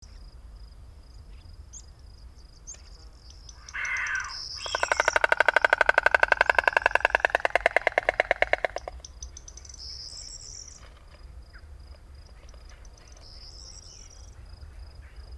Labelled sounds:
White Stork (Ciconia ciconia)
- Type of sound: claquements de bec
- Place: Tierra de Trujillo (near Trujillo), Cáceres, Extremadura, Spain
- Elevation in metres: 400
- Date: 2012-03-30 18:30